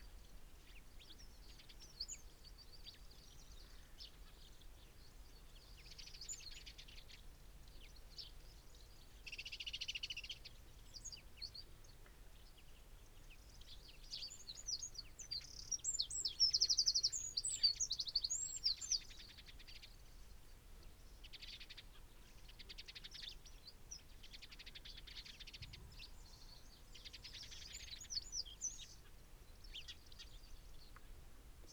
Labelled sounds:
Eurasian Wren (Troglodytes troglodytes)
- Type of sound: song